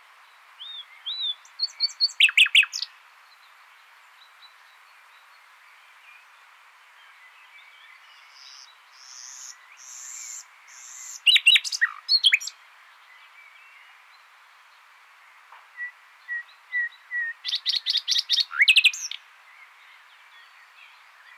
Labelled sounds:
Common Nightingale (Luscinia megarhynchos)
- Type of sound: song